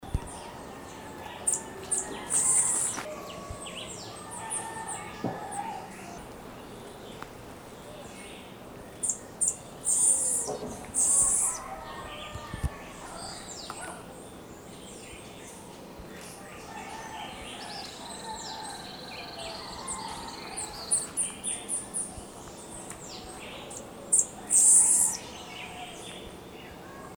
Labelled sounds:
Black-faced Grassquit (Melanospiza bicolor)
- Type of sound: call, song
- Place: Puerto Rico Hacienda Juanita's, W of Maricao, Puerto Rico
- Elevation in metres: 500
- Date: 2009-04-02 6:55